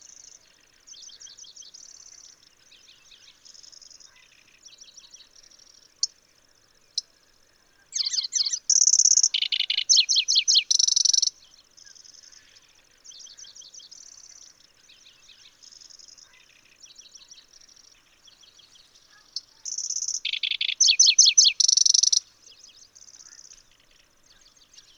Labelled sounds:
Pallas's Grasshopper Warbler (Helopsaltes certhiola)
- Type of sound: song